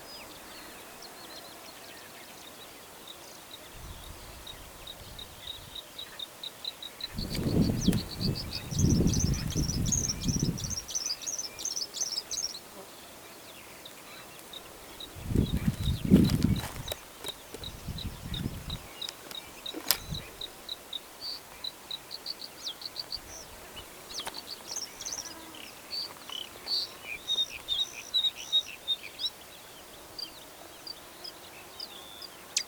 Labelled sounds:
Bluethroat (Luscinia svecica)
- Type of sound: song